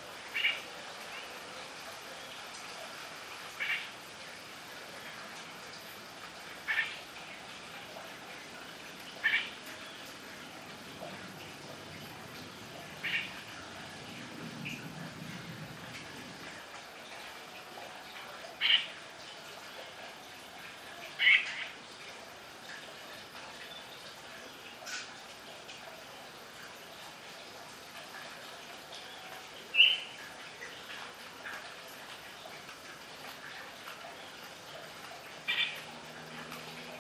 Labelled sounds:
Variable Oriole (Icterus pyrrhopterus)
- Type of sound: call